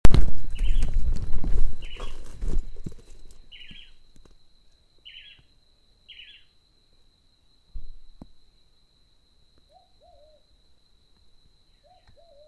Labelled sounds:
Yungas Manakin (Chiroxiphia boliviana)
- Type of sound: song
- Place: Bolivia
- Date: 2006-10-24
- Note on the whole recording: track 1